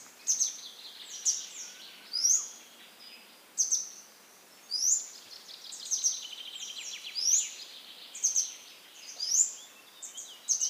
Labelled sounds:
Grey Wagtail (Motacilla cinerea)
- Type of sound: call, song
- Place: Hoya de Huesca/Plana de Uesca (near Triste), Huesca, Aragón, Spain
- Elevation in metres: 550
- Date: 2020-06-23 21:00